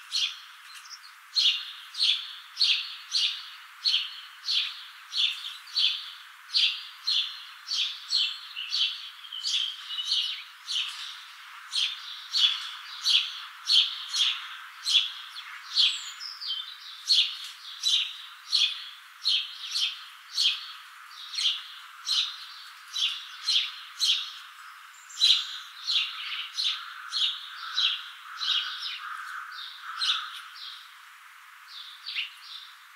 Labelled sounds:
House Sparrow (Passer domesticus)
- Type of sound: call